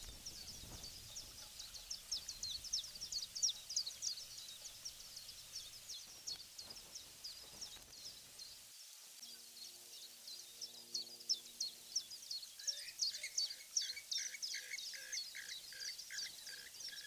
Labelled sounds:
Common Chiffchaff (Phylloscopus collybita)